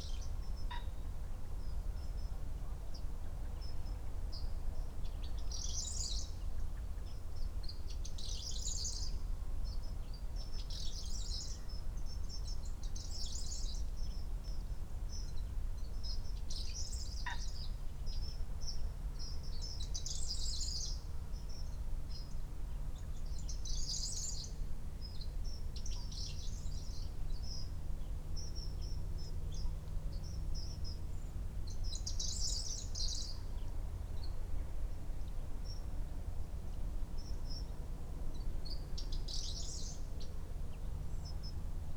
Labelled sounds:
Corn Bunting (Emberiza calandra)